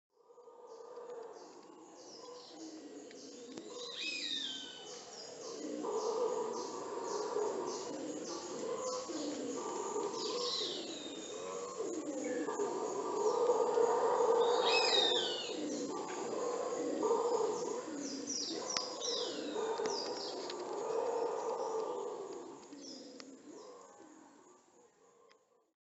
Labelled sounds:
Roadside Hawk (Rupornis magnirostris)
- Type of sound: call
- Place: Puerto Salgar, Cundinamarca, Colombia
- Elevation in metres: 240
- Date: 2015-07-24 08:00
- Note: Grabado mientras escuchaba a un grupo de monos aulladores (Alouatta senicullus)